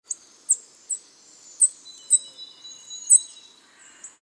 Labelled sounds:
Eurasian Nuthatch (Sitta europaea)